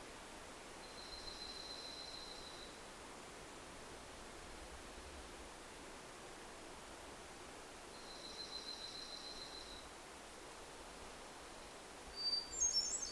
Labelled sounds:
Hermit Thrush (Catharus guttatus)
- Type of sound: song